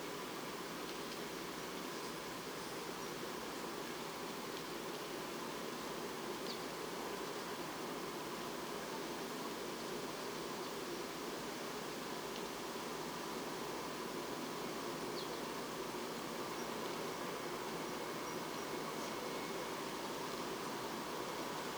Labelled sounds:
Ortolan Bunting (Emberiza hortulana)
- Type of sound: nocturnal flight call